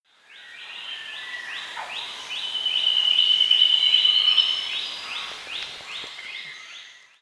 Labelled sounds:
Little Bronze Cuckoo (Chrysococcyx minutillus)
- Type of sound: song
- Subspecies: peninsularis
- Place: Khlong Suan, Khlong Saeng Wildlife Sanctuary, Suratthani Province, Thailand
- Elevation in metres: 110
- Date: 2016-02-23 07:00